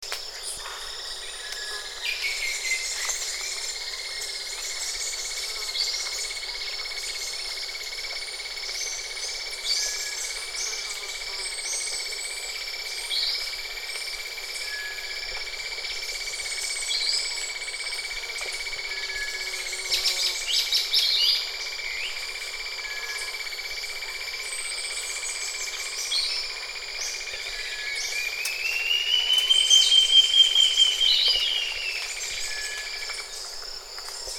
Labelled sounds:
Chestnut-winged Hookbill (Ancistrops strigilatus)
- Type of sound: song
- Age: adult
- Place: Purus River, Boca do Acre, State of Amazonas, Brazil
- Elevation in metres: 150
- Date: 2017-07-23 06:30
- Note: FCF02213 - Fonoteca Casa da Floresta